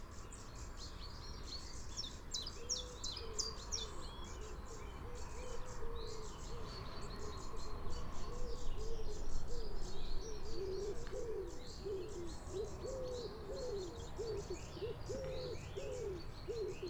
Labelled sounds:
Common Chiffchaff (Phylloscopus collybita)
- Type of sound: song
- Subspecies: collybita
- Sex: male
- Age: adult
- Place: Ryedale District (near Helperthorpe), North Yorkshire, England, United Kingdom
- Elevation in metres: 80
- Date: 2023-04-01 06:57